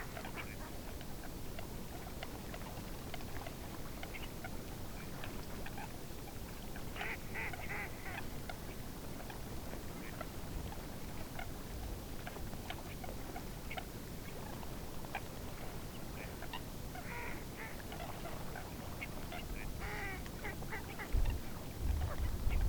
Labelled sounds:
American Coot (Fulica americana)
- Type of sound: call